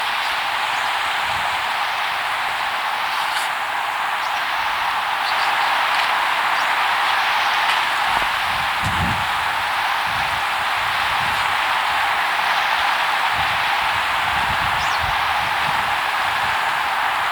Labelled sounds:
Greenish Warbler (Phylloscopus trochiloides)
- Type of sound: call
- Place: Katwijk aan Zee, Katwijk, Zuid-Holland, Netherlands
- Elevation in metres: 10
- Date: 1995-09-04